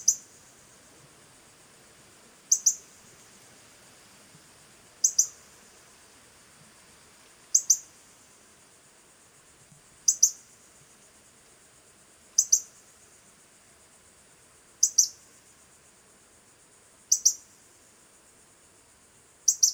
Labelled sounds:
Northern Cardinal (Cardinalis cardinalis)
- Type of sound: call